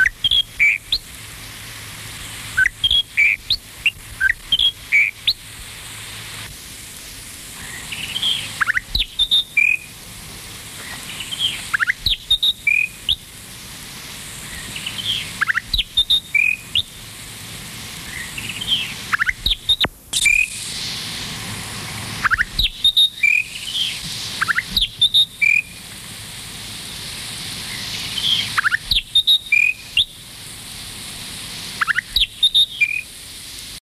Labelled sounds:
Black-throated Whipbird (Psophodes nigrogularis)
- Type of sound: song